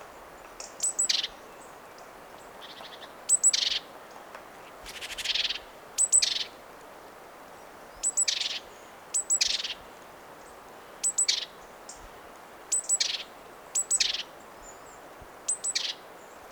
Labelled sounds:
Great Tit (Parus major)
- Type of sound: alarm call